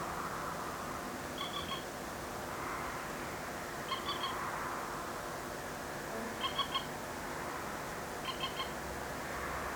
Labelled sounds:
Common Moorhen (Gallinula chloropus)
- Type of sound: nocturnal flight call
- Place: Wijk bij Duurstede, Utrecht, Netherlands
- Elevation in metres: 4
- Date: 2020-03-16 22:25
- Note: Nocturnal migration. Recorded from backyard. Olympus LS12 with 2 Primo EM172 mics. An unintended recorder setting produced a lot of noise, however, the recording was left unedited